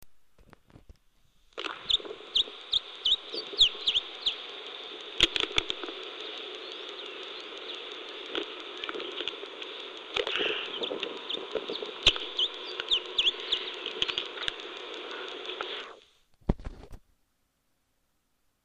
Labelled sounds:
Cape Bunting (Emberiza capensis)
- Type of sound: song
- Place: Speelmanskop, South Africa
- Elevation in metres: 950
- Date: 2011-03-08